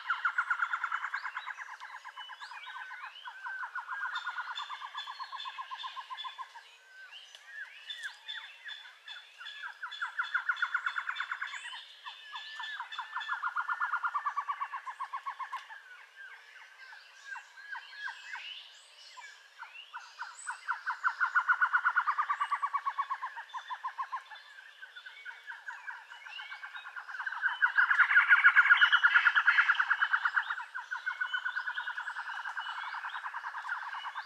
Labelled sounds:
Citreoline Trogon (Trogon citreolus)